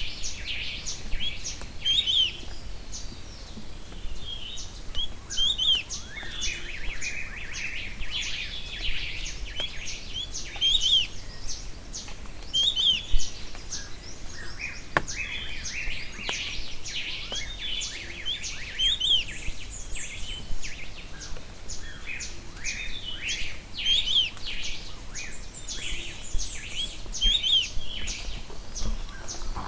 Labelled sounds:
Bolivian Tyrannulet (Zimmerius bolivianus)
- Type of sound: song